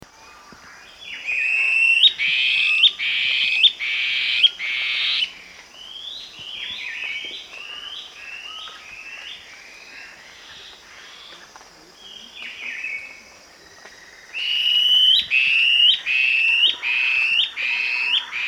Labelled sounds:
White-throated Antbird (Oneillornis salvini)
- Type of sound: song
- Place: Rio Chandless - Parque Estadual Chandless, Manoel Urbano - Acre, Brazil
- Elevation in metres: 180
- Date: 2019-05-07 07:00